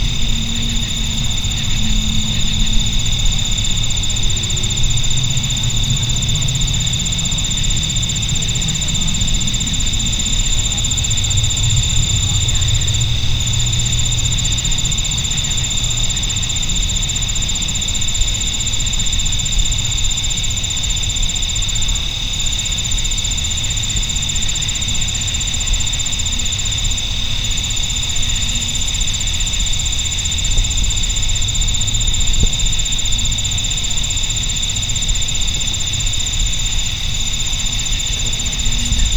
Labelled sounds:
Allard’s ground cricket (Allonemobius allardi)
- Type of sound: calling song
- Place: Croton Point Park, Croton-on-Hudson, Westchester County, New York, United States
- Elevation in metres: 30
- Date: 2023-08-29 20:43